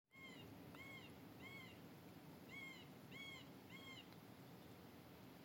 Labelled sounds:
Middle Spotted Woodpecker (Dendrocoptes medius)
- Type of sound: song
- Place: Sila National Park, Province of Cosenza, Calabria, Italy
- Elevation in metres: 1600
- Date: 2024-03-30 13:00